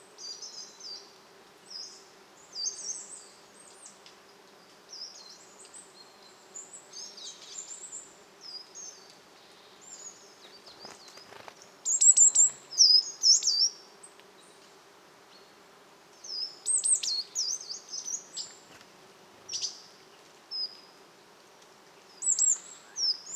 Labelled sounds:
Coal Tit (Periparus ater)
- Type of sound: call